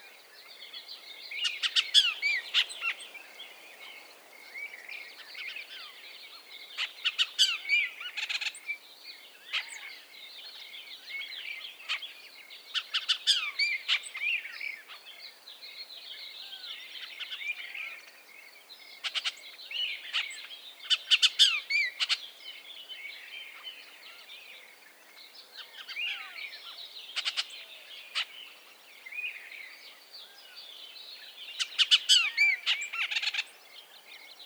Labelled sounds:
Bullock's Oriole (Icterus bullockii)